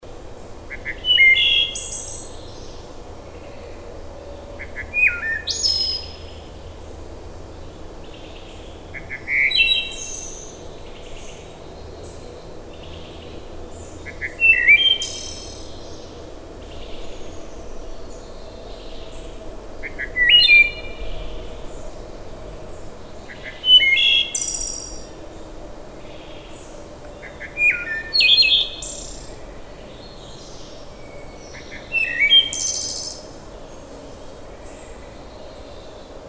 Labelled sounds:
Wood Thrush (Hylocichla mustelina)
- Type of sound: song
- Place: Cove Lake State Park, Caryville, Tenessee, United States
- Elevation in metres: 800
- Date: 2011-06-01